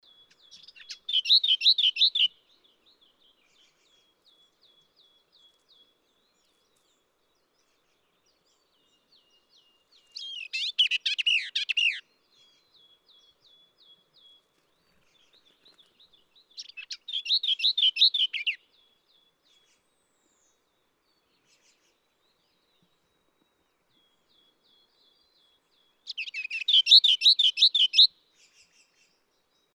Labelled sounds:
Lesser Whitethroat (Curruca curruca)
- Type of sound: song
- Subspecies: blythi
- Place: Ider Gol, Mongolia
- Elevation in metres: 2230
- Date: 2013-05-25 05:32